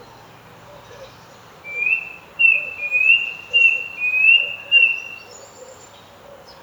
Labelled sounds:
Klaas's Cuckoo (Chrysococcyx klaas)
- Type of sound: call, song
- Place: La Lucia, Durban, KwaZulu-Natal, South Africa
- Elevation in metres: 40
- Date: 2022-10-25 16:00